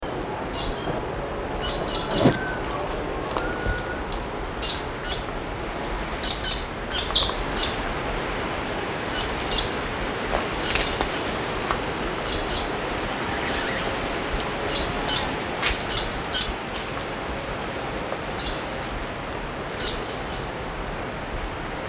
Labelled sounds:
Coleto (Sarcops calvus)
- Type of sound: call
- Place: Tawi-Tawi, Sulu Archipelago, Philippines
- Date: 1996-01-12